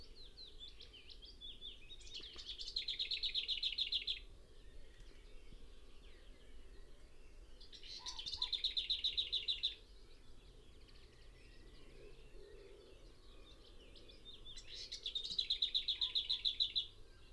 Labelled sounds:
Lesser Whitethroat (Curruca curruca)
- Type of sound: song
- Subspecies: curruca
- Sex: male
- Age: adult
- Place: Ryedale District (near West Lutton), North Yorkshire, England, United Kingdom
- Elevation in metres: 100
- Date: 2020-05-25 07:09